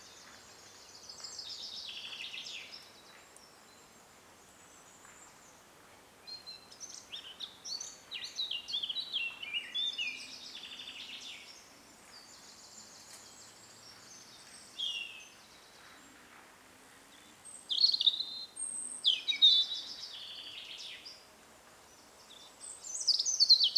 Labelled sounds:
European Robin (Erithacus rubecula)
- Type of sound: song